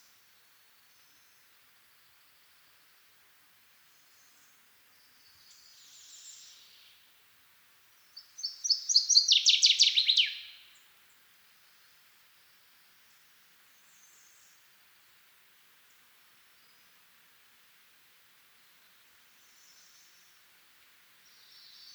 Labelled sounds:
Northern Waterthrush (Parkesia noveboracensis)
- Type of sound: song